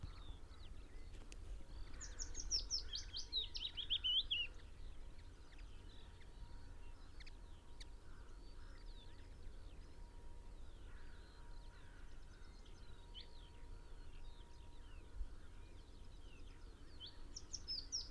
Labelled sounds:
Willow Warbler (Phylloscopus trochilus)
- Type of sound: call, song
- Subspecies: trochilus
- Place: Ryedale District, (near Weaverthorpe), North Yorkshire, England, United Kingdom
- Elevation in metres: 100
- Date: 2020-04-17 07:35